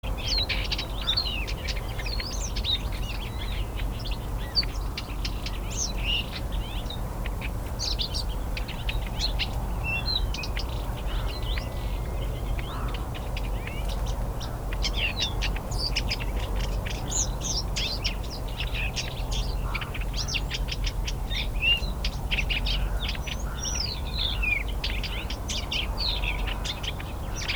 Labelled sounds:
Blyth's Reed Warbler (Acrocephalus dumetorum)
- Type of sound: song
- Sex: male
- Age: adult
- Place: Kazminwody, Saryagash District, South Kazakhstan, Kazakhstan
- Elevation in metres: 360
- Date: 2014-05-13 06:00